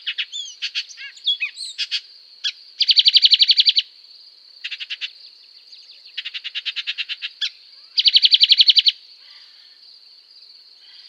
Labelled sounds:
Bullock's Oriole (Icterus bullockii)